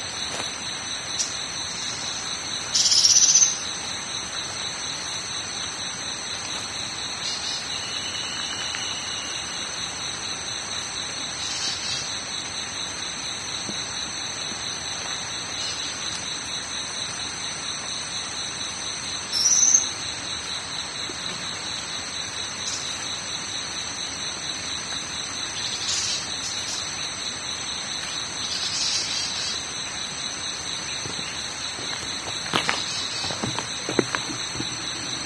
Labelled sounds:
White-bellied Erpornis (Erpornis zantholeuca)
- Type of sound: call
- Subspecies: griseiloris
- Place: Heishiding NR, Zhaoqing Shi, Guangdong Sheng, China
- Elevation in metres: 180
- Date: 2015-08-27 06:30